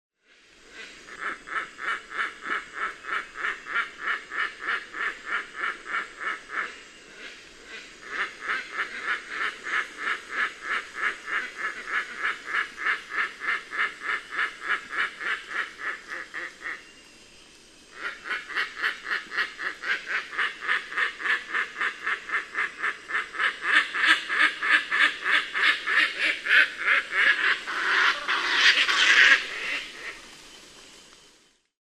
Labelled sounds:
Black-and-white-casqued Hornbill (Bycanistes subcylindricus)